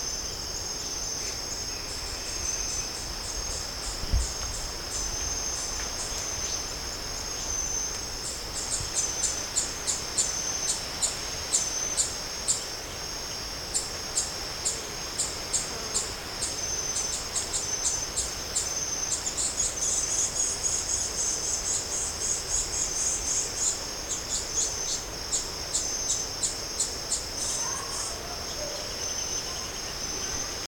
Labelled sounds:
Short-crested Monarch (Hypothymis helenae)
- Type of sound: call